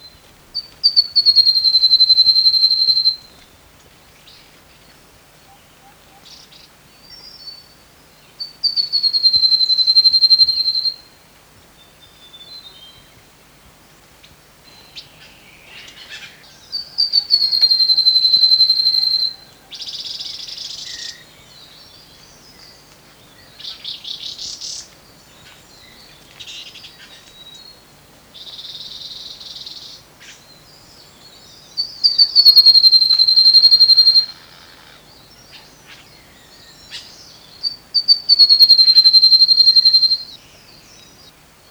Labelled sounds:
Grey-throated Babbler (Stachyris nigriceps)
- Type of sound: song
- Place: Mount Kinabalu, Jalan Kinabalu, Sabah, Malaysia
- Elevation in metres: 1800
- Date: 1982-11-12 07:30
- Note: A few birds present in bushes along Power Station Road